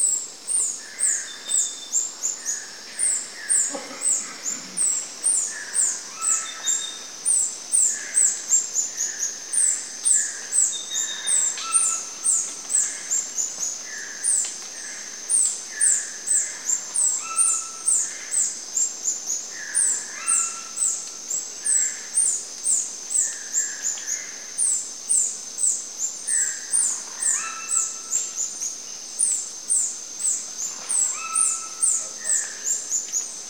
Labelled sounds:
Reddish Hermit (Phaethornis ruber)
- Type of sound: song